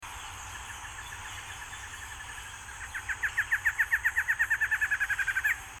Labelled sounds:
Barred Antshrike (Thamnophilus doliatus)
- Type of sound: song
- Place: Corregimiento de Cristóbal (near Gamboa), Colón, Colón, Panama
- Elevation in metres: 40
- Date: 2015-11-13 08:00
- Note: Dos individuos